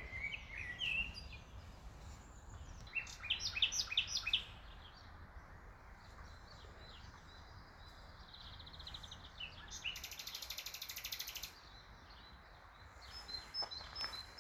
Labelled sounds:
Common Nightingale (Luscinia megarhynchos)
- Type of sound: song